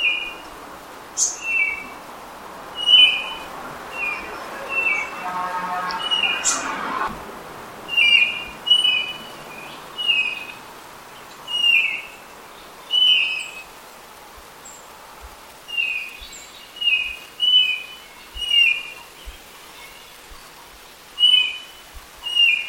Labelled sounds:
Silver-breasted Broadbill (Serilophus lunatus)
- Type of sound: call